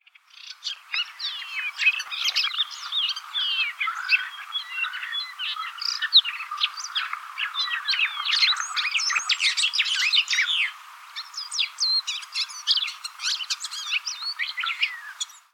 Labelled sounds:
Icterine Warbler (Hippolais icterina)
- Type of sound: song
- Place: City of Matlosana (near Klerksdorp), Southern DC, North West, South Africa
- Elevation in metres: 1400
- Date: 2020-02-12 07:00
- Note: Bird calling from single bush in open grassy field